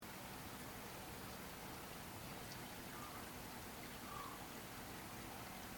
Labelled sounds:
Eurasian Bittern (Botaurus stellaris)
- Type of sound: flight call, nocturnal flight call
- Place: Daro, Via Malmera (near Bellinzona), Bellinzona, Ticino, Switzerland
- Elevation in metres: 280
- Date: 2020-03-22 00:12